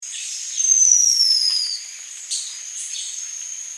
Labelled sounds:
Red-capped Manakin (Ceratopipra mentalis)
- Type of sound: lekking
- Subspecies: minor
- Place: NW of La Celica, Pichincha, Ecuador
- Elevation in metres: 250
- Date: 2001-07-31 12:00
- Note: Call from male at lek